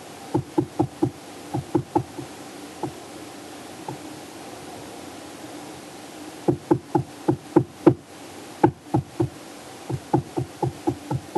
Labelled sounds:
Black Woodpecker (Dryocopus martius)
- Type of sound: drumming